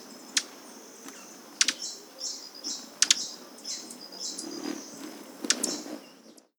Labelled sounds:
Brown Violetear (Colibri delphinae)
- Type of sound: flight call
- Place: Septimo Paraiso, Mindo, Pichincha, Ecuador
- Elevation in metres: 1400
- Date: 2017-09-22 15:30